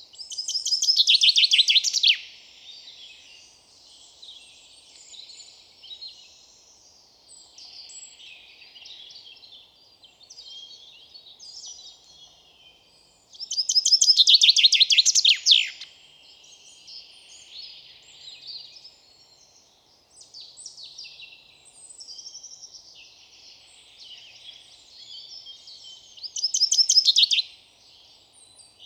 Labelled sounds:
Common Chaffinch (Fringilla coelebs)
- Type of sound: song